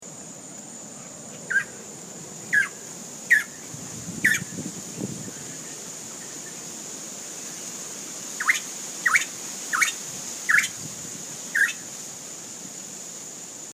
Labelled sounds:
Polynesian Wattled Honeyeater (Foulehaio carunculatus)
- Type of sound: call
- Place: Ofu, Manu'a, United States
- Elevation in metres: 10
- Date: 2015-11-25 05:30
- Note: About 5 ft away